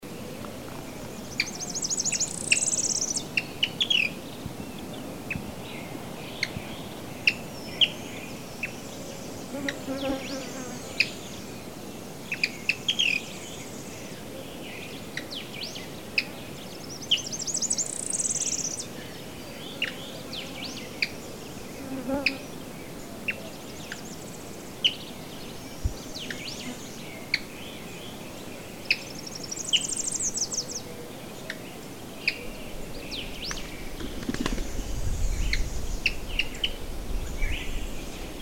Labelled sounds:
Pearly-vented Tody-Tyrant (Hemitriccus margaritaceiventer)
- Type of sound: song
- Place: Santiago del Estero: Destacamento El Guayacán, PN Copo, Argentina
- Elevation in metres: 180
- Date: 2021-11-14 15:30